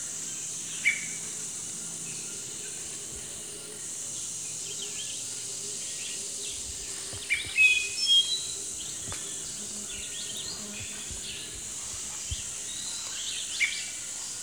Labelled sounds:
Lawrence's Thrush (Turdus lawrencii)
- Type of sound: call